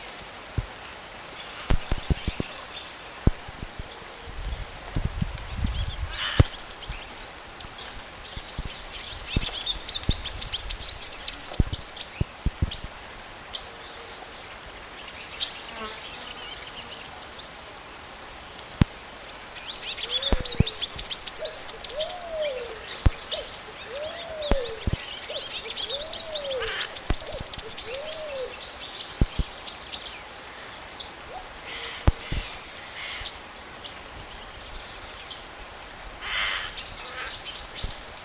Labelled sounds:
Palm Tanager (Thraupis palmarum)
- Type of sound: song